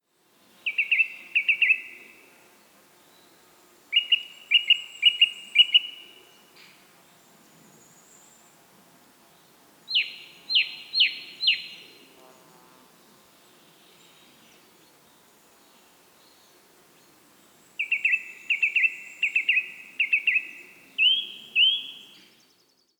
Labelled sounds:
Song Thrush (Turdus philomelos)
- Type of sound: song
- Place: Escoussens, Tarn, Occitanie, France
- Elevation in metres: 850
- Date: 2017-05-04 17:14
- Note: Same bird as XC385873. High-pass filter (1000Hz, 6dB)